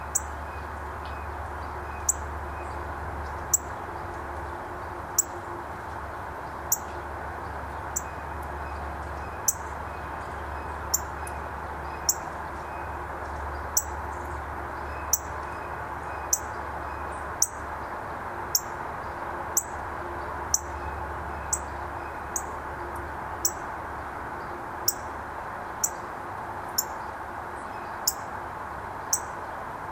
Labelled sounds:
Northern Cardinal (Cardinalis cardinalis)
- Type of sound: call
- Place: Yard, Croton, New York, United States
- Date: 2012-03-29 10:00